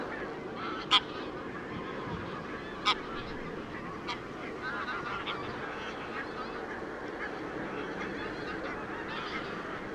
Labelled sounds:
Barnacle Goose (Branta leucopsis)
- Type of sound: flight call
- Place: Getteröns Naturcenter, Varberg Halland, Sweden
- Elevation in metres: 0
- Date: 2023-09-05 07:00